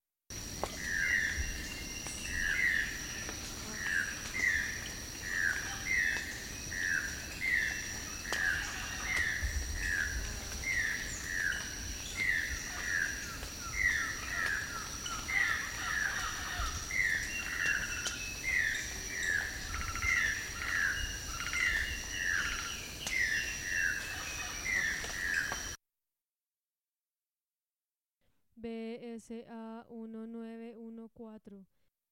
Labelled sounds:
Channel-billed Toucan (Ramphastos vitellinus)
- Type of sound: song
- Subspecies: culminatus
- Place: PNN Chiribiquete, Solano, Caquetá, Colombia
- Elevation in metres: 350
- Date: 2000-01-04